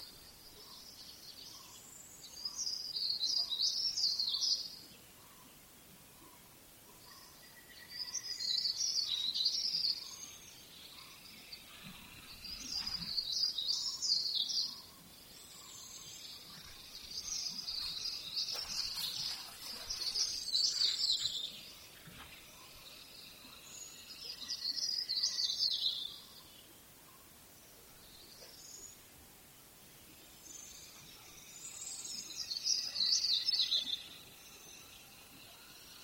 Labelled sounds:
Black-capped White-eye (Zosterops atricapilla)
- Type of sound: call, song
- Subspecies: atricapilla
- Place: Mount Kerinci, West Sumatra, Sumatra, Indonesia
- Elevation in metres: 2100
- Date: 2015-02-22 11:00